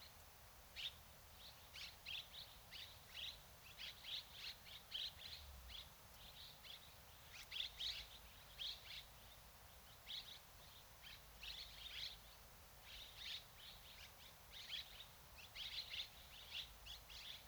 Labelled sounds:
Red-rumped Swallow (Cecropis daurica)
- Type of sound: flight call